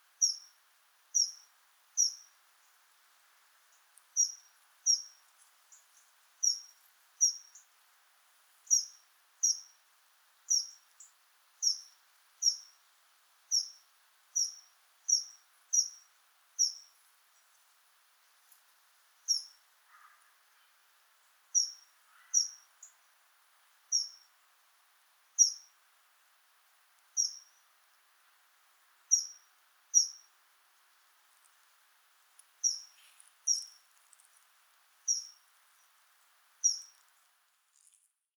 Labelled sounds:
Dunnock (Prunella modularis)
- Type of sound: call